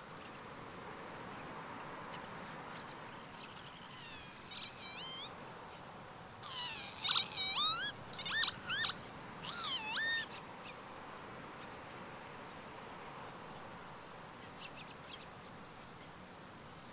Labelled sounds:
Northern Lapwing (Vanellus vanellus)
- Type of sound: nocturnal flight call